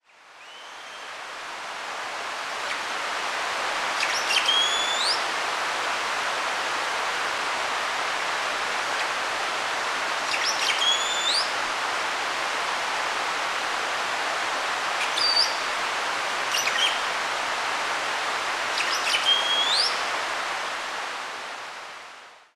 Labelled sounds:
Red-bellied Grackle (Hypopyrrhus pyrohypogaster)
- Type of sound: song
- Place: La Mesenia, Colombia
- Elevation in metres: 2200